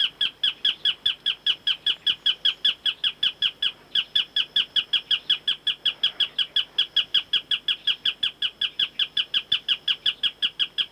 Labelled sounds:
Madagascar Flufftail (Sarothrura insularis)
- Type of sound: song